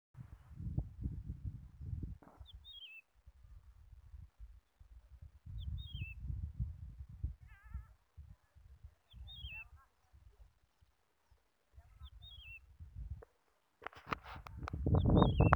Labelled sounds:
Rufous-naped Lark (Mirafra africana)
- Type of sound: song
- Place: kwakilusu, oloitoktok, Kenya
- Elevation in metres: 1400
- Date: 2018-07-11
- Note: same bird as xc424600